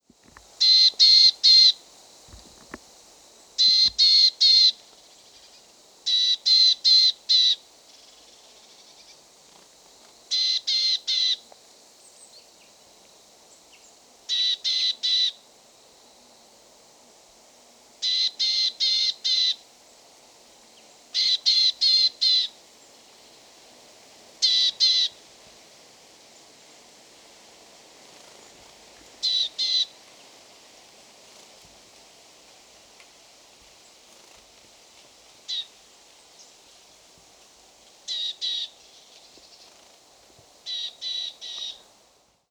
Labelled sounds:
Willow Tit (Poecile montanus)
- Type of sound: call
- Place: Saint-Merd-de-Lapleau, Corrèze, Nouvelle-Aquitaine, France
- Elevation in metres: 550
- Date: 2020-08-16 15:20